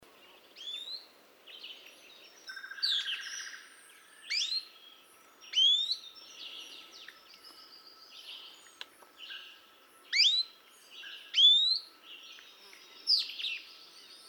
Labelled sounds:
Ochre-cheeked Spinetail (Synallaxis scutata)
- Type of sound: song
- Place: Jeremoabo, BA. Fazenda Estreito, Brazil
- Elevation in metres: 280
- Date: 2004-03-26 05:51